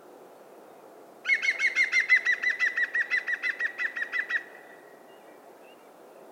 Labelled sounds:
European Green Woodpecker (Picus viridis)
- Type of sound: call
- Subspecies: viridis
- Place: IJsselstein, IJsselstein, Utrecht, Netherlands
- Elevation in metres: 0
- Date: 2020-03-28 06:21
- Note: Recorded during recording NFC's. I have never seen nor heard this woodpecker behind our house